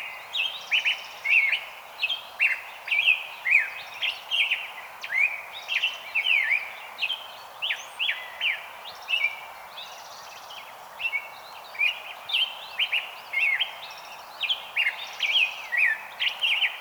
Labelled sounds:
Black-headed Grosbeak (Pheucticus melanocephalus)
- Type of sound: song